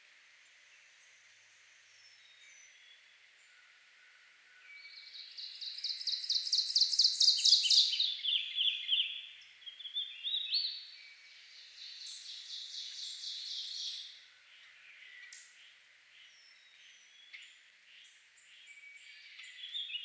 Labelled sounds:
Ovenbird (Seiurus aurocapilla)
- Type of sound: song